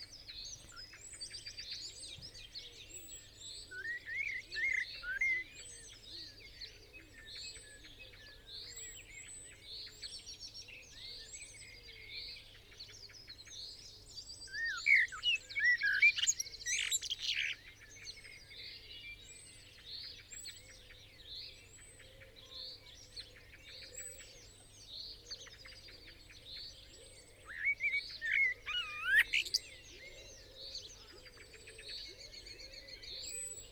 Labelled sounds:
Common Blackbird (Turdus merula)